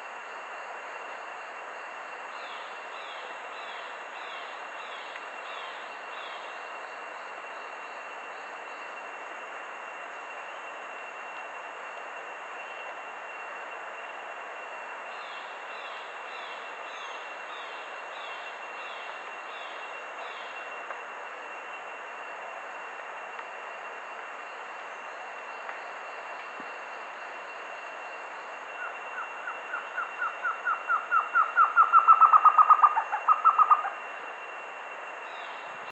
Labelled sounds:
Baird's Trogon (Trogon bairdii)
- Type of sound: song